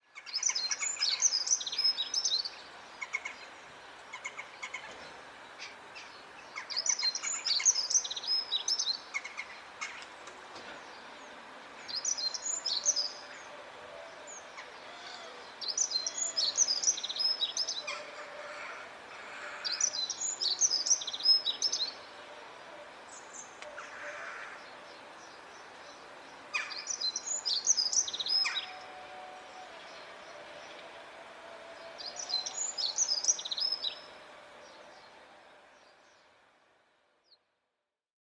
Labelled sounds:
Dunnock (Prunella modularis)
- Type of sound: song
- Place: Brederolaan, Eindhoven, Noord-Brabant, Netherlands
- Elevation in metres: 20
- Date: 2023-02-10 09:20